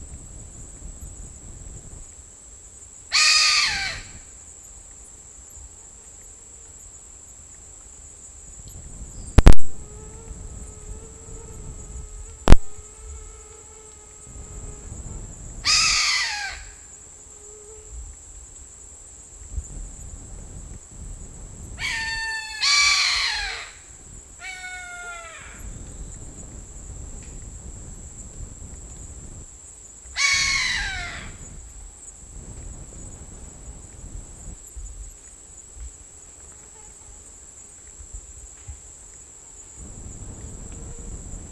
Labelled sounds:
Black Caracara (Daptrius ater)
- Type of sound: call